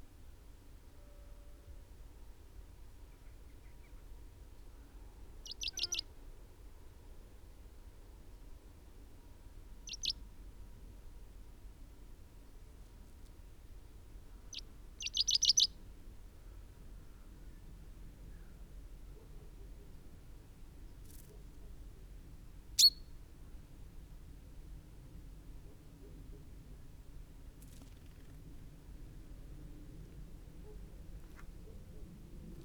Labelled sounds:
Common Chaffinch (Fringilla coelebs)